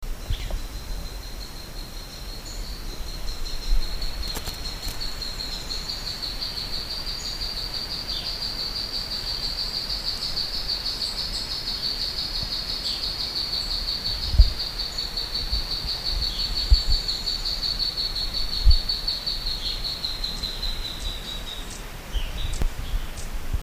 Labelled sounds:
Plain-winged Woodcreeper (Dendrocincla turdina)
- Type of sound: song
- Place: RPPN Prima Luna, Nova Trento, Santa Catarina, Brazil
- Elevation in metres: 350
- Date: 2009-12-21